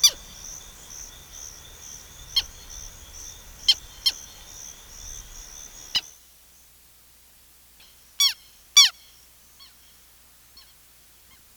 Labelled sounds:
Southern Lapwing (Vanellus chilensis)
- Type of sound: alarm call